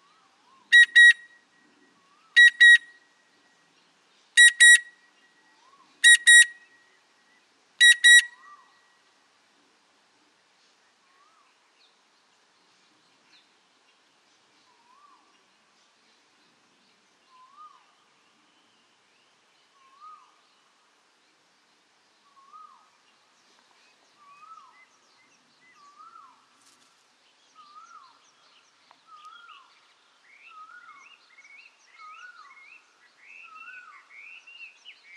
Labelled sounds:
Chestnut-winged Cuckoo (Clamator coromandus)